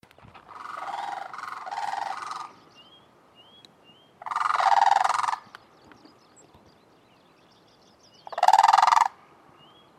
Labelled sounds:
Blue Crane (Grus paradisea)
- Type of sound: flight call
- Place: Aberdeen Plain, Western District, Eastern Cape, South Africa
- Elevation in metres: 480
- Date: 2018-11-04 09:00
- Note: A pair of Blue Cranes calling briefly while flying overhead in spring